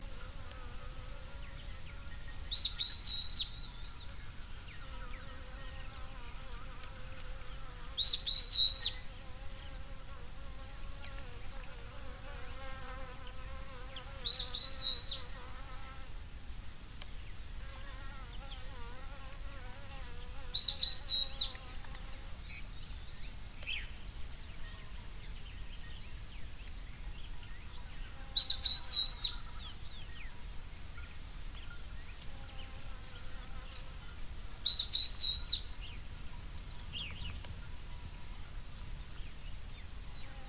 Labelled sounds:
Stripe-backed Antbird (Myrmorchilus strigilatus)
- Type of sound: song
- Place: Canudos, Bahia, Brazil
- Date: 2004-01-25 16:00
- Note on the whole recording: ID certainty 100%. (Archiv. tape 301 side B track 2 seq. A)